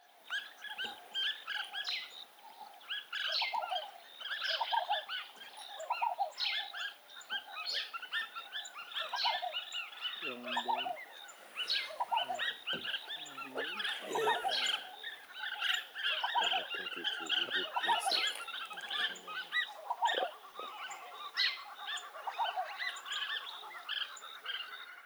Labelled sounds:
Red-throated Bee-eater (Merops bulocki)
- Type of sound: call
- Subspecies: bulocki
- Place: Wassadou, Tambacounda, Senegal
- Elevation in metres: 10
- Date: 2018-02-24 07:30